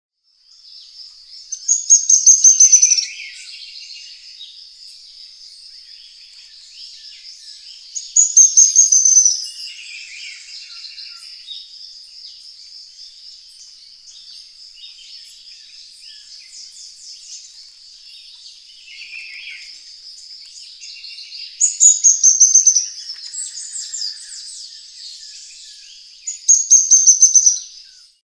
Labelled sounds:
Crested Spinetail (Cranioleuca subcristata)
- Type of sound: song
- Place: Casa Maria, Carabobo, Venezuela
- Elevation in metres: 700
- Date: 2003-07-23 06:30
- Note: ID certainty 100%. (Archiv. tape 171 side B track 9 seq. A)